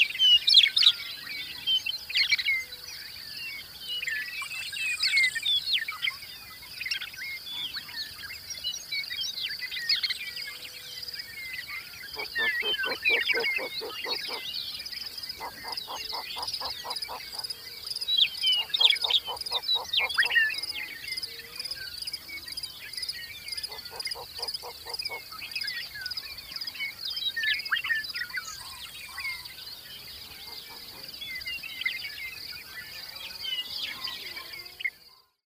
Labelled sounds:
Short-eared Owl (Asio flammeus)